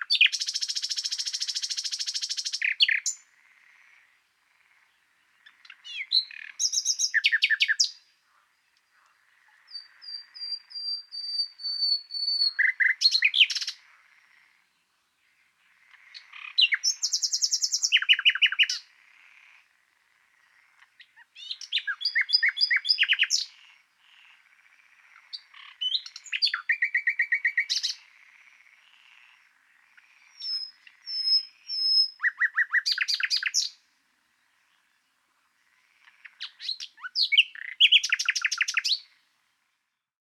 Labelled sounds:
Common Nightingale (Luscinia megarhynchos)
- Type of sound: song